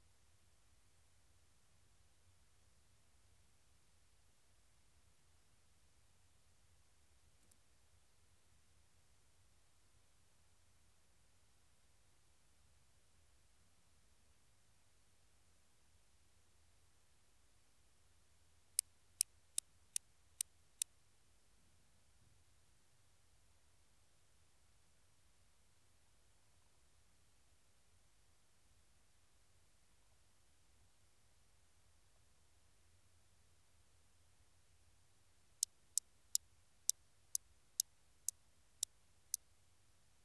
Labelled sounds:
Large Marsh Grasshopper (Stethophyma grossum)
- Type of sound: calling song